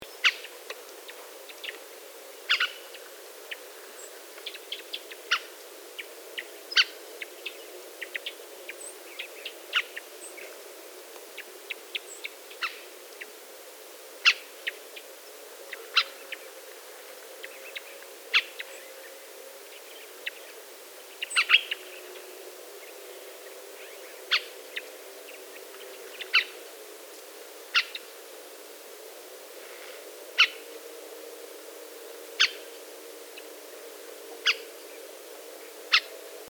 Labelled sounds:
California Thrasher (Toxostoma redivivum)
- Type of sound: call
- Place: Happy Canyon Road, Santa Barbara Co., California, United States
- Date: 2009-01-05 08:45